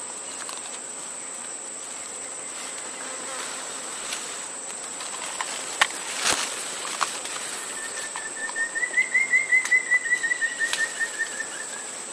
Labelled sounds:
Rufous-fronted Antthrush (Formicarius rufifrons)
- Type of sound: song